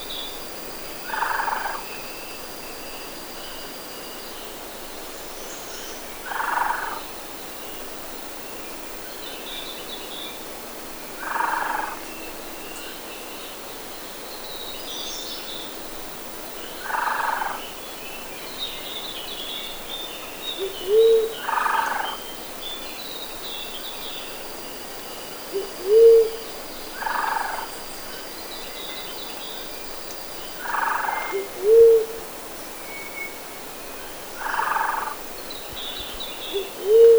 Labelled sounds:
Moustached Kingfisher (Actenoides bougainvillei)
- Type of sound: call